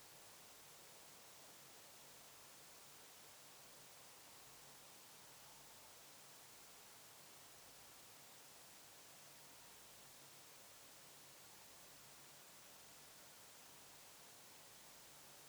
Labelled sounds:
Eurasian Bittern (Botaurus stellaris)
- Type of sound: nocturnal flight call